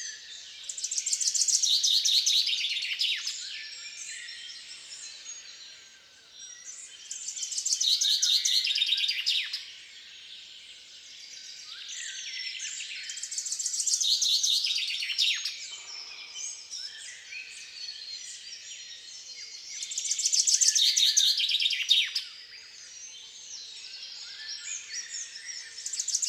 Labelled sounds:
Common Chaffinch (Fringilla coelebs)
- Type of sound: song